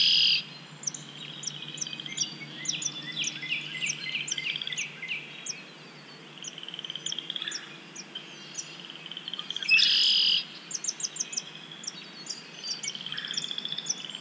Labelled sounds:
Red-winged Blackbird (Agelaius phoeniceus)